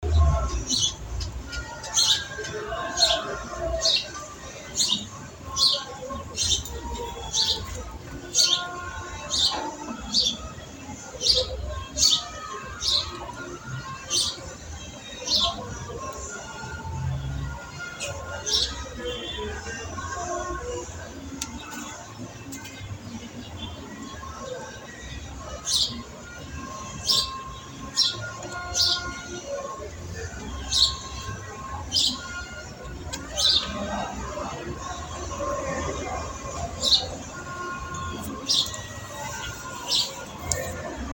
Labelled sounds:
House Sparrow (Passer domesticus)
- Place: Los Esteros (near Manta), Manta, Manabí, Ecuador
- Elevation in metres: 20
- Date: 2022-08-08 09:37